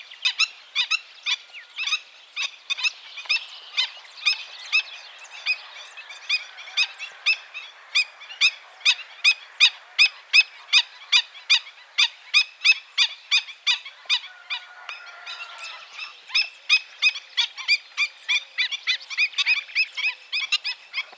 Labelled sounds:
Black-winged Stilt (Himantopus himantopus)
- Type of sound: alarm call